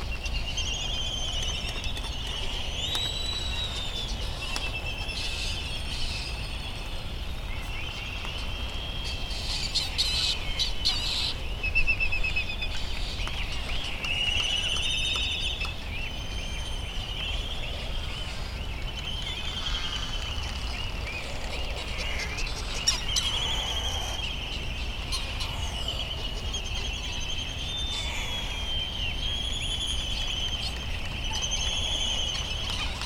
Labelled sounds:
Laysan Albatross (Phoebastria immutabilis)